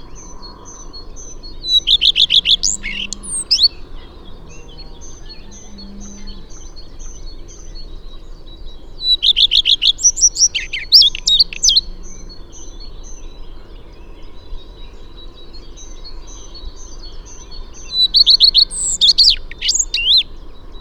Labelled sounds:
Common Redstart (Phoenicurus phoenicurus)
- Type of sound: song